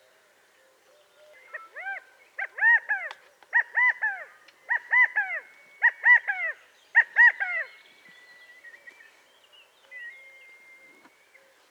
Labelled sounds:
California Quail (Callipepla californica)
- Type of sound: song
- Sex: male
- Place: Aghione, Haute-Corse, Corse, France
- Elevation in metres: 70
- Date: 2019-04-07 06:30